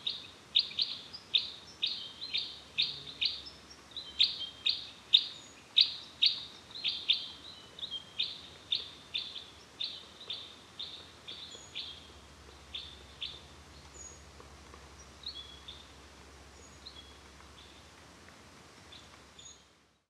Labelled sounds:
Red Crossbill (Loxia curvirostra)